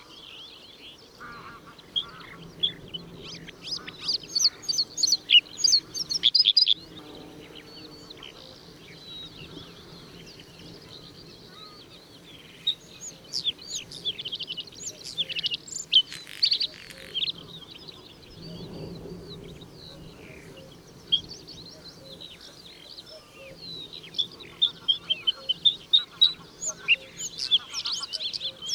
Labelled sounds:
Bluethroat (Luscinia svecica)
- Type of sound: song